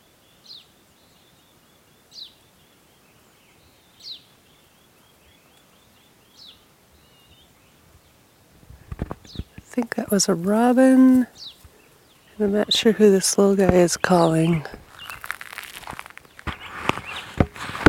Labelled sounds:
American Robin (Turdus migratorius)
- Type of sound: song